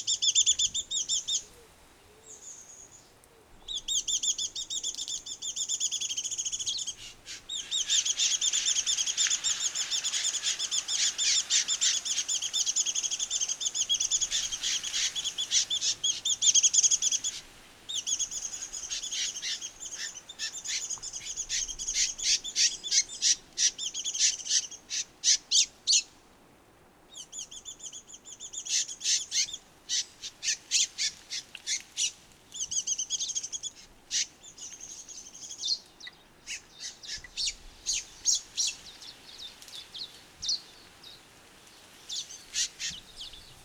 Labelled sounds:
Small Lifou White-eye (Zosterops minutus)
- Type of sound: call